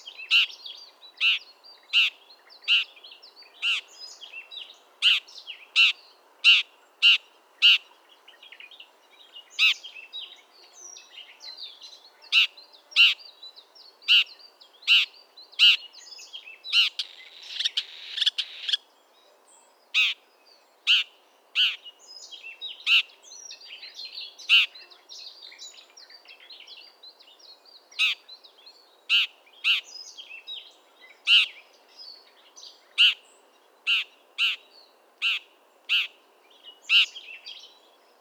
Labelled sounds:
Brown Shrike (Lanius cristatus)
- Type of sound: call